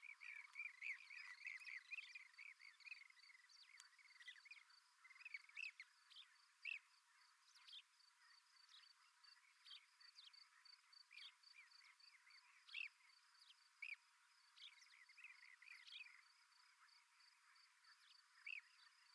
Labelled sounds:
Blue-cheeked Bee-eater (Merops persicus)
- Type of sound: call